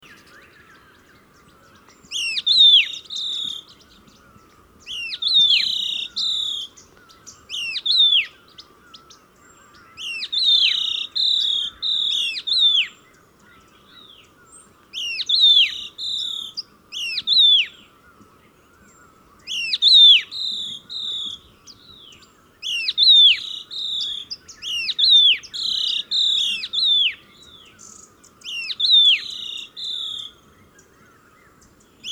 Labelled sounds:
Bhutan Laughingthrush (Trochalopteron imbricatum)
- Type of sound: call, song
- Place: Lama Camp, near Eaglenest WLS, Arunachal Pradesh, India
- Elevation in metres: 2400
- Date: 2019-04-22 05:00